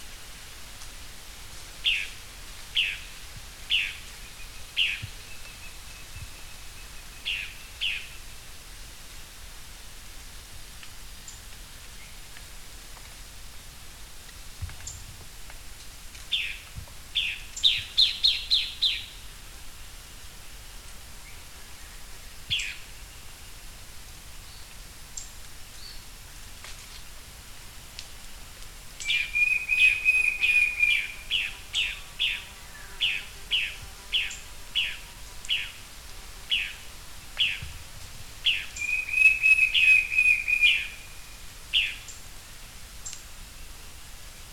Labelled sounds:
Three-striped Flycatcher (Conopias trivirgatus)